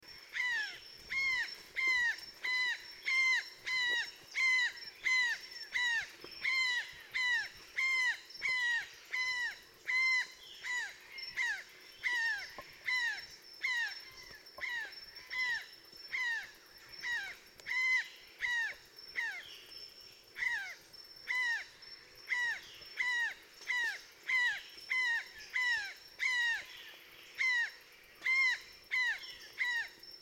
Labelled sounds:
Brown Jay (Psilorhinus morio)
- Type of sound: call
- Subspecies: morio
- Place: Camino a Miguel Aguilar, Mexico
- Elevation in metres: 650
- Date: 2021-10-09 09:30